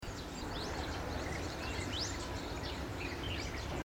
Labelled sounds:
Mandarin Duck (Aix galericulata)
- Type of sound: flight call
- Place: Beijing, Yuanmingyuan Park, China
- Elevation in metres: 50
- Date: 2022-05-15 06:30